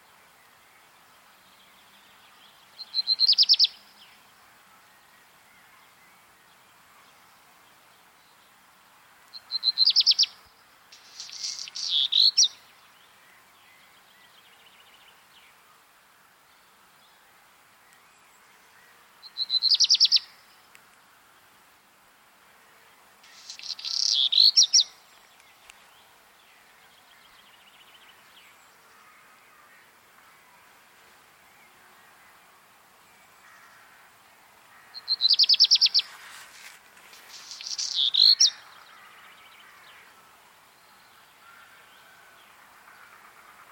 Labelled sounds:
Black Redstart (Phoenicurus ochruros)